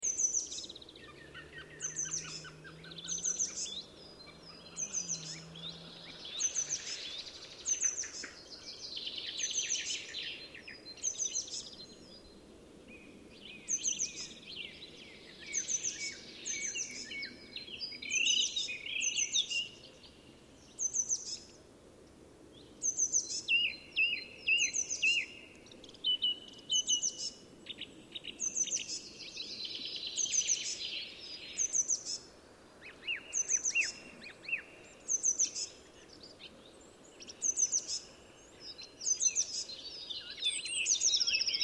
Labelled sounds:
Eurasian Blue Tit (Cyanistes caeruleus)
- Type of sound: call
- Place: Ternand, Rhône, Auvergne-Rhône-Alpes, France
- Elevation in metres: 650
- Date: 2019-04-13 07:30